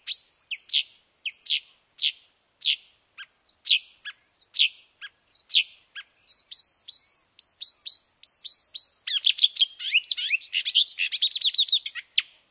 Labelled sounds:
Marsh Warbler (Acrocephalus palustris)